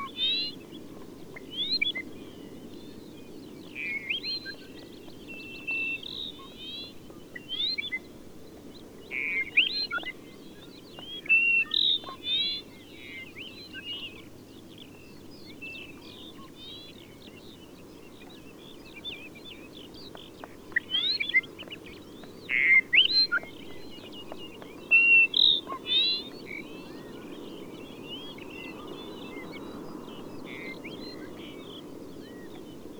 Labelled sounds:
Dupont's Lark (Chersophilus duponti)
- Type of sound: song